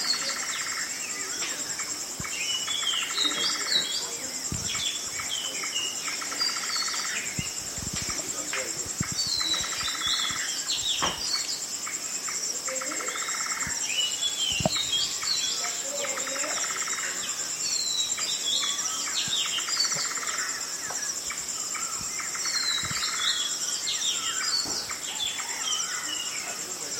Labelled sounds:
Indian Nightjar (Caprimulgus asiaticus)
- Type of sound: song